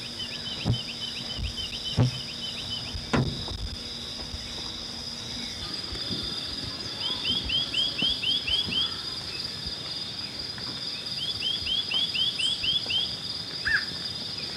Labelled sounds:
Olivaceous Greenlet (Hylophilus olivaceus)
- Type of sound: song